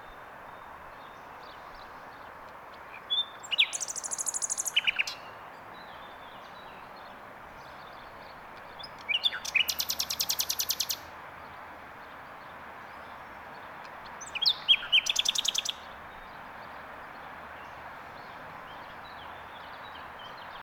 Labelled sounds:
Common Nightingale (Luscinia megarhynchos)
- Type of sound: song